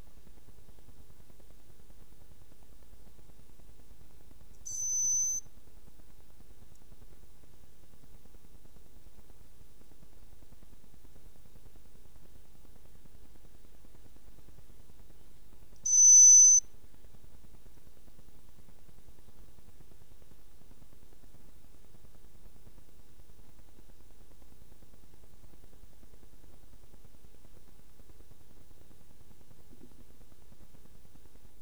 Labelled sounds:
Sonotrella bicolor
- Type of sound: calling song